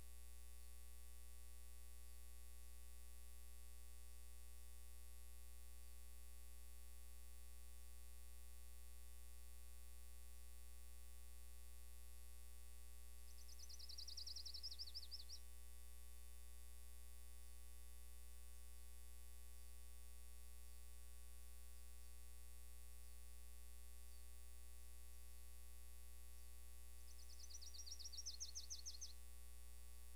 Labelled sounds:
Lucy's Warbler (Leiothlypis luciae)
- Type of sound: song